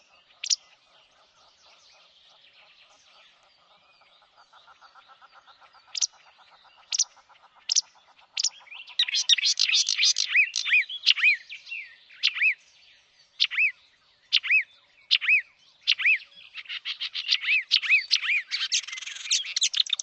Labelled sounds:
Marsh Warbler (Acrocephalus palustris)
- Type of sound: song